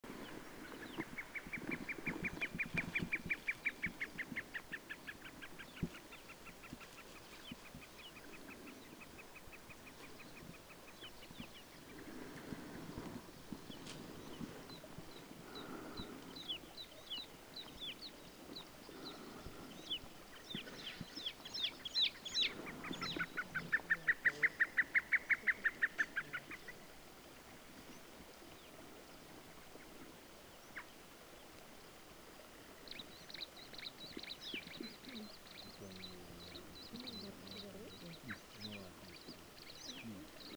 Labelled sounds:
Jameson's Snipe (Gallinago jamesoni)
- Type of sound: call
- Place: Santa Barbara, Sector San Martin, PN Yanachaga-Chemillen, Pasco, Peru
- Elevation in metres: 3450
- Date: 2010-08-21 5:45
- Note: last 5 seconds mystery bird, or also the snipe? <= ochthoeca fumicolor Recorded on a CORBIDI expedition